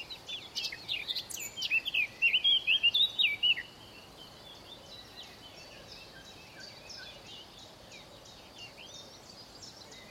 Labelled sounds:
Eurasian Blackcap (Sylvia atricapilla)
- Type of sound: song